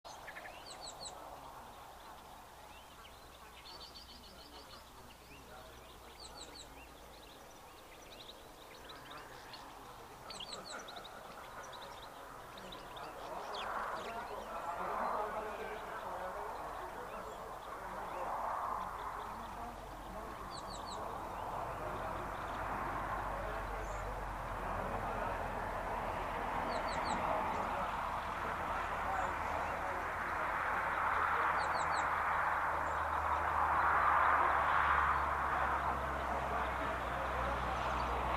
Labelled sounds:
Great Tit (Parus major)
- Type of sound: alarm call, call
- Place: refugio de la serpiente, estepa, Sevilla, Andalucía, Spain
- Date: 2015-01-10